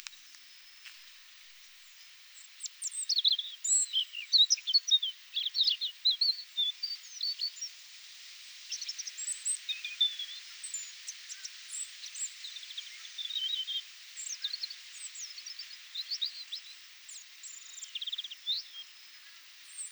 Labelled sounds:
European Robin (Erithacus rubecula)
- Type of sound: subsong, ??
- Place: Botanical Garden (near Nantes), Loire-Atlantique, Pays de la Loire, France
- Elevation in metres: 10
- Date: 2024-01-19 08:58